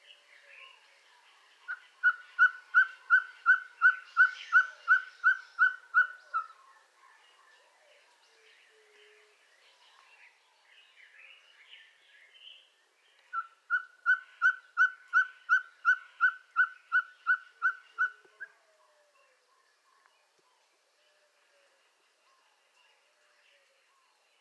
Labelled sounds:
Ferruginous Pygmy Owl (Glaucidium brasilianum)
- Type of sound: song